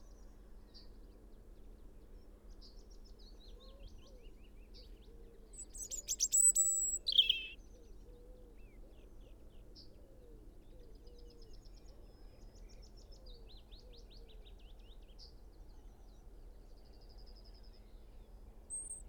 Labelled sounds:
European Robin (Erithacus rubecula)
- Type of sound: song